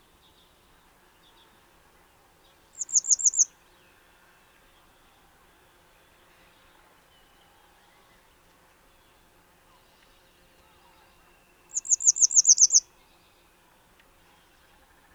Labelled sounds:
Eastern Yellow Wagtail (Motacilla tschutschensis)